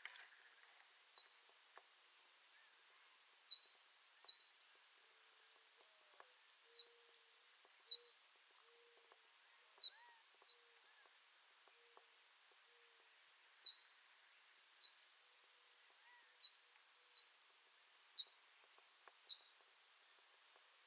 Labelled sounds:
Abert's Towhee (Melozone aberti)